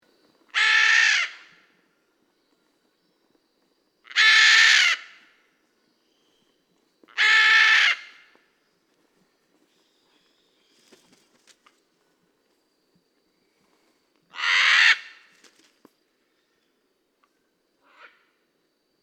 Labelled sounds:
Red-and-green Macaw (Ara chloropterus)
- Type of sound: call
- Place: Cristalino Jungle Lodge, MT, Brazil
- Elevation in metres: 250
- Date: 2009-09-30 07:30